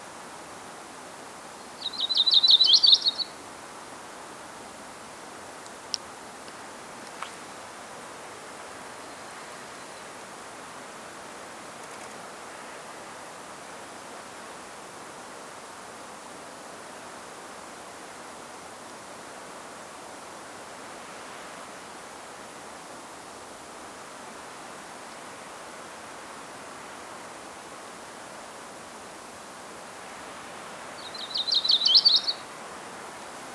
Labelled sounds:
Myrtle Warbler (Setophaga coronata)
- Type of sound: song
- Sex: male
- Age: adult
- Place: Schulman Grove, White Mountains, Inyo, California, United States
- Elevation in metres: 3100
- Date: 2022-06-09 09:30